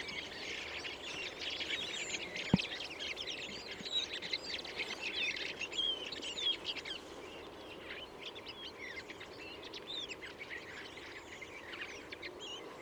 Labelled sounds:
Redwing (Turdus iliacus)